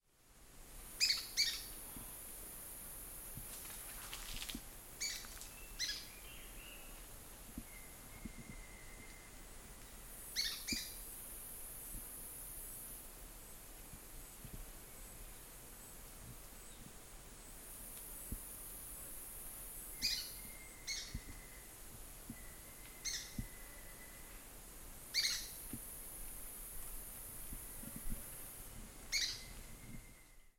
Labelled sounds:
Stub-tailed Spadebill (Platyrinchus cancrominus)
- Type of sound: call
- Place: Estacion Biologica Las Guacamayas, Guatemala
- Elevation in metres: 60
- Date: 2018-07-27 17:00
- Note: Pair calling to playback from low perches alongside trail. Seen at close range